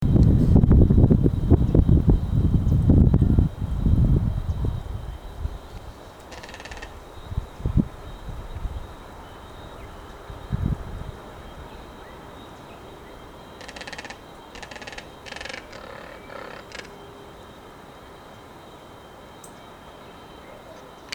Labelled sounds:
Crested Caracara (Caracara plancus)
- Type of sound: call
- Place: Laguna Villa Royal, Caserío La Paz, Honduras
- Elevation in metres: 1000
- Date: 2017-04-13 09:30